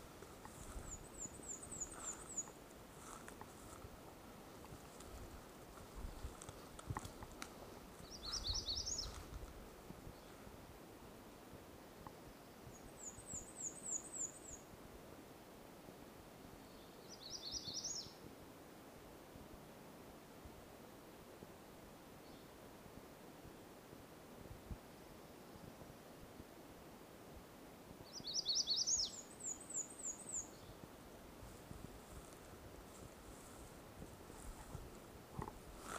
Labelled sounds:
Magnolia Warbler (Setophaga magnolia)
- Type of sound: song